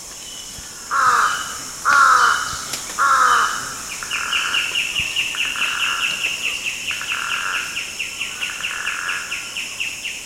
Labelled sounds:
Slender-billed Crow (Corvus enca)
- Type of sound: call
- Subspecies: compilator
- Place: Sabah; Danum Valley Conservation Area, Malaysia
- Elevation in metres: 550
- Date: 2018-02-23 08:00